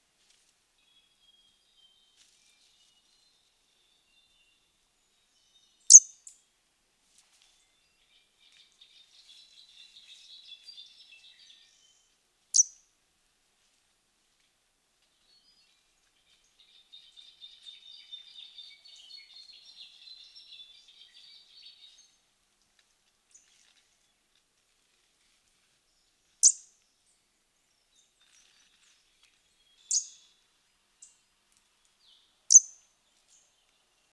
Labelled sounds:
Pink-headed Warbler (Cardellina versicolor)
- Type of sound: call